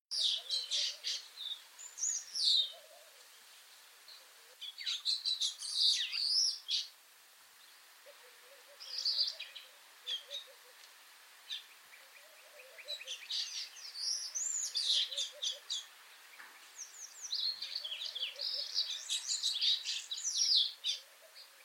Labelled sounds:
Red-billed Quelea (Quelea quelea)
- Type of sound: song
- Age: adult
- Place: 12 Willeton Road (near Makhanda), Western District, Eastern Cape, South Africa
- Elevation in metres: 600
- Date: 2021-10-25 11:00
- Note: A single bird seen singing from a tree in a suburban garden near some seed feeders. This particular bird seems to come to the feeders with some Southern Red Bishops